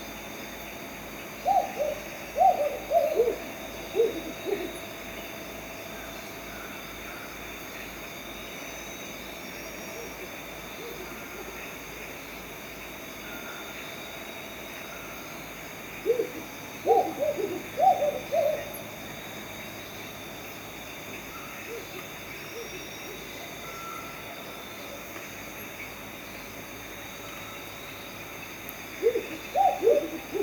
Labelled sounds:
African Wood Owl (Strix woodfordii)